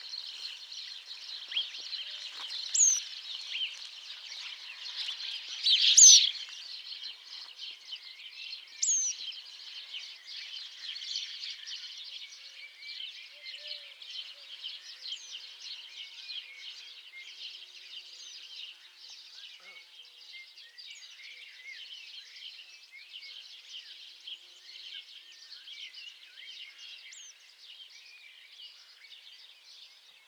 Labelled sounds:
Red-throated Pipit (Anthus cervinus)
- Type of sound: flight call
- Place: Ersa, Haute-Corse, Corsica, France
- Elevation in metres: 0
- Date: 2019-04-15 07:00